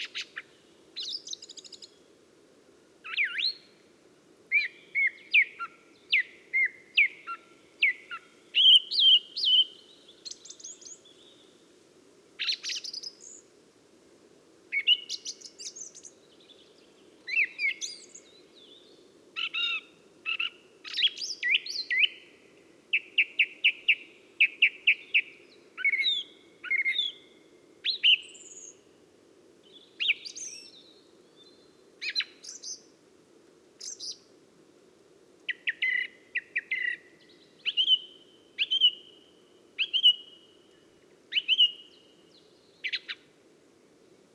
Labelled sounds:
Song Thrush (Turdus philomelos)
- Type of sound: song